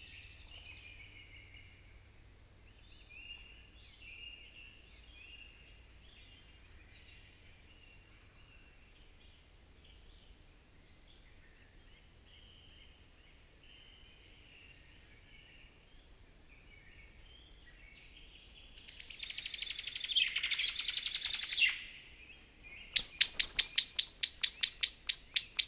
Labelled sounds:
Common Blackbird (Turdus merula)
- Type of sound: evening alarm